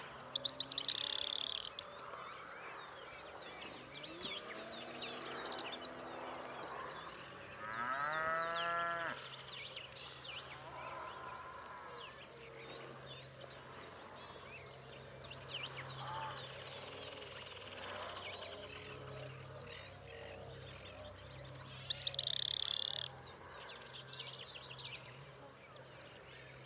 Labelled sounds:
Tufted Tit-Spinetail (Leptasthenura platensis)
- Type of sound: song
- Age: adult
- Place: Barra do Quaraí, Rio Grande do Sul, Brazil
- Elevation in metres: 50
- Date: 2022-12-12 07:00